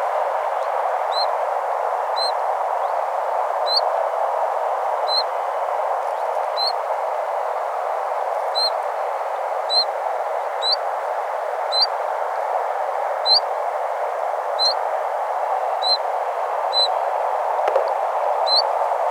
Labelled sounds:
Common Chiffchaff (Phylloscopus collybita)
- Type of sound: call